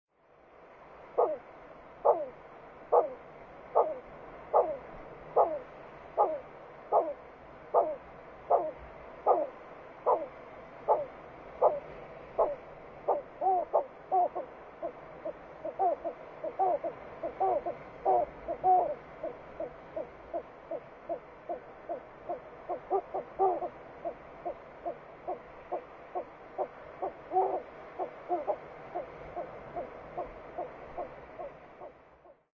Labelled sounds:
Bulwer's Petrel (Bulweria bulwerii)
- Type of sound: song
- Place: La Graciosa, Las Palmas, Canarias, Spain
- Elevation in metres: 180
- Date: 2020-07-19 04:00